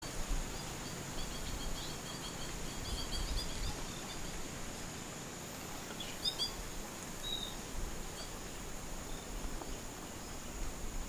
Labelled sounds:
Yellow-collared Chlorophonia (Chlorophonia flavirostris)
- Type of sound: call
- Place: R. N. La Planada, Narino, Colombia
- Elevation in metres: 1700
- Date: 2016-08-20 13:00
- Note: Soft calls from a flock of about 5 birds feeding on fruit